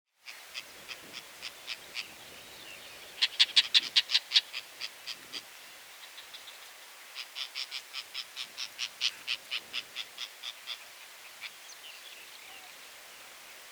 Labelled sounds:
Lesser Grey Shrike (Lanius minor)
- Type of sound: call
- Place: Akchi, Alakol lake, Kazakhstan
- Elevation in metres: 360
- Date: 2013-07-08 10:20
- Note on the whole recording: Juvenile bird calling in focus, adult responding